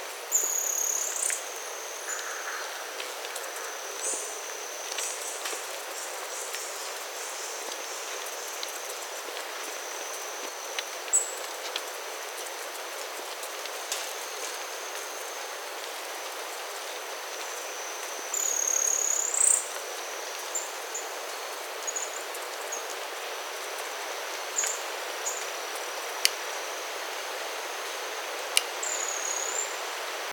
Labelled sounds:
Golden-crowned Spadebill (Platyrinchus coronatus)
- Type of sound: song